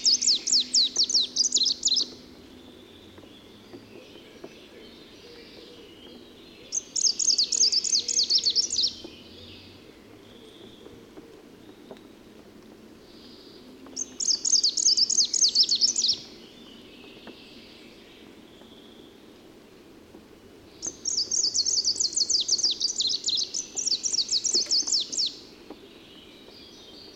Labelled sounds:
Greenish Warbler (Phylloscopus trochiloides)
- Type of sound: song